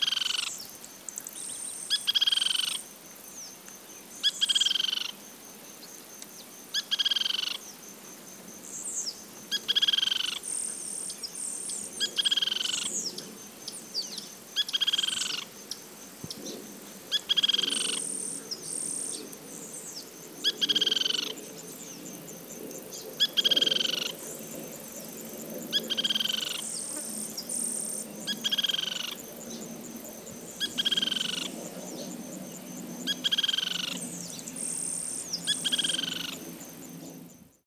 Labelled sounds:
Dark-breasted Spinetail (Synallaxis albigularis)
- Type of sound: song